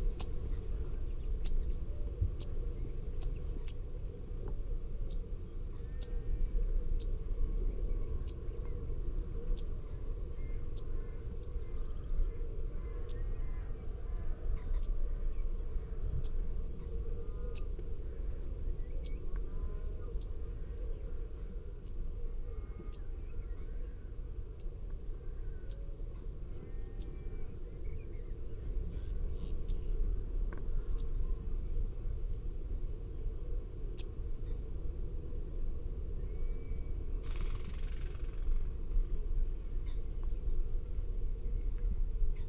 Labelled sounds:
Corn Bunting (Emberiza calandra)
- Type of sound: call